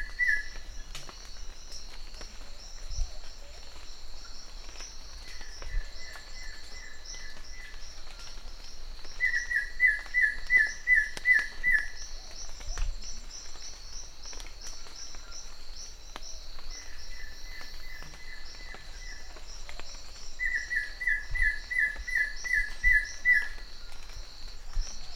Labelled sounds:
Goeldi's Antbird (Percnostola goeldii)
- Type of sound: song